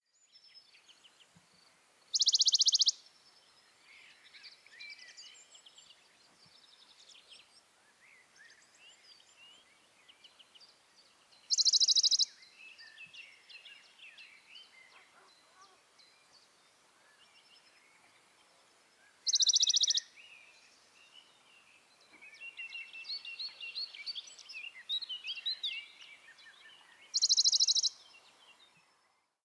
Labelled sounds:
Western Bonelli's Warbler (Phylloscopus bonelli)
- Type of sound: song
- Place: La Palud-sur-Verdon, Alpes-de-Haute-Provence, Provence-Alpes-Côte d'Azur, France
- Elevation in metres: 900
- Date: 2015-05-25 08:00